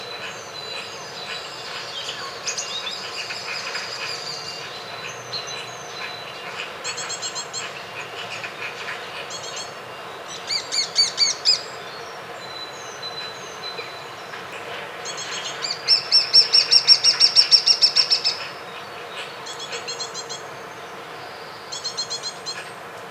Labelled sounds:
Lesser Spotted Woodpecker (Dryobates minor)
- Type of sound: song
- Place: Montpellier, Hérault, Occitanie, France
- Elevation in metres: 40
- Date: 2023-03-22 08:53